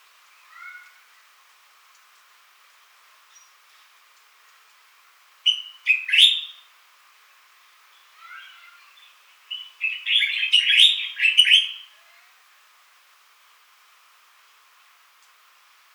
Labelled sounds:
Common Bulbul (Pycnonotus barbatus)
- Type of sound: song